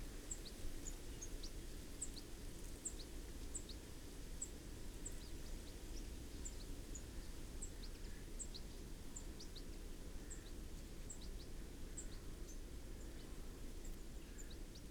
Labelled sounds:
European Goldfinch (Carduelis carduelis)